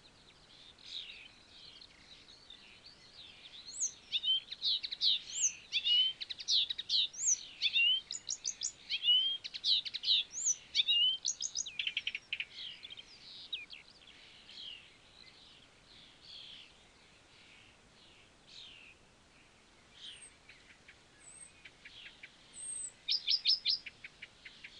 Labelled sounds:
Blyth's Reed Warbler (Acrocephalus dumetorum)
- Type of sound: song